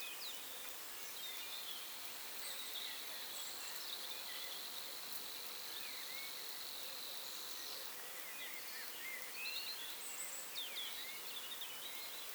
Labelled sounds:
Savi's Warbler (Locustella luscinioides)